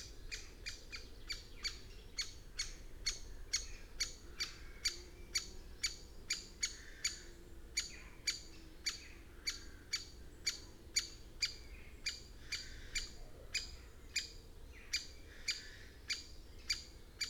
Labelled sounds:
Great Spotted Woodpecker (Dendrocopos major)